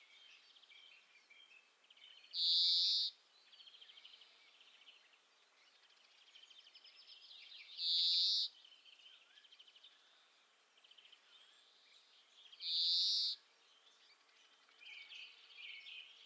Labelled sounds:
European Greenfinch (Chloris chloris)
- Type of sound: song